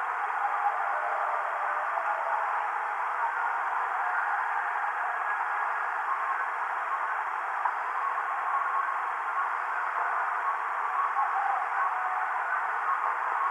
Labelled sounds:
Collared Owlet (Taenioptynx brodiei)
- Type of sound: song